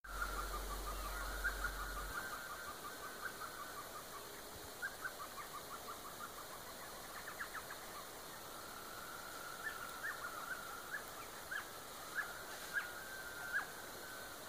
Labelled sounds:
Elf Owl (Micrathene whitneyi)
- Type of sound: call
- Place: Cliff, Grant County, New Mexico, United States
- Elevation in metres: 1400
- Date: 2016-04-13 19:30